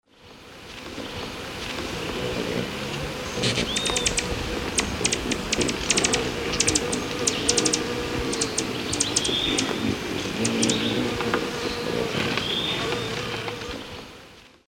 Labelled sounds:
Short-tailed Woodstar (Myrmia micrura)
- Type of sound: call
- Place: Loja: 'Reserva Jorupe' ca. 4 km E Macará, Ecuador
- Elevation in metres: 500